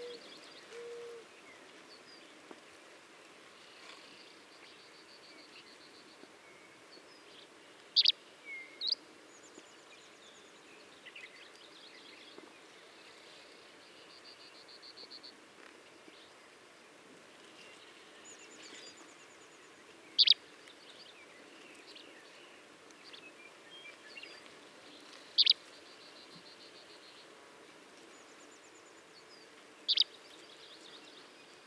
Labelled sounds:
American Grey Flycatcher (Empidonax wrightii)
- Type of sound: song